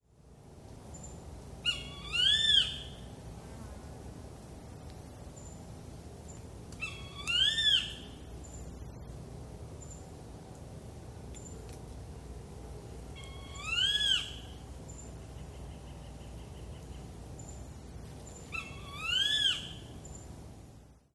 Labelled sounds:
Grey-faced Buzzard (Butastur indicus)
- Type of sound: call
- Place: Kampong Mantanani, Sabah, Malaysia
- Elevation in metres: 0
- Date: 2022-11-08 11:30